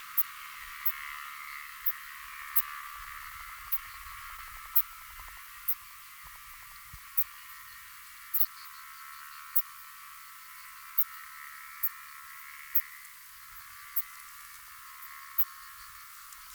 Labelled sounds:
Brunner's Saddle Bush-cricket (Steropleurus brunnerii)
- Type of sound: calling song
- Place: Cuenca, Villalba de la Sierra, Spain
- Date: 1984-08-19